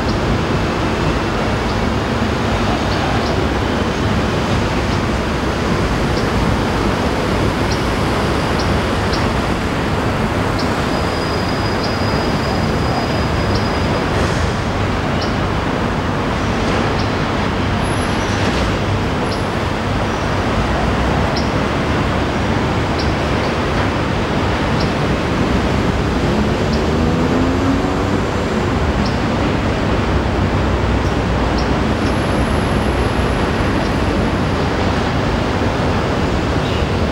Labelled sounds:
Javan Munia (Lonchura leucogastroides)
- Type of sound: call